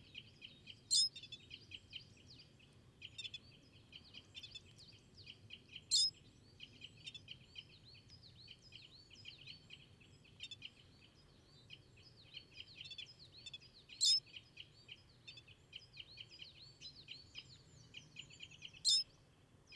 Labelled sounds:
Citril Finch (Carduelis citrinella)
- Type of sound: call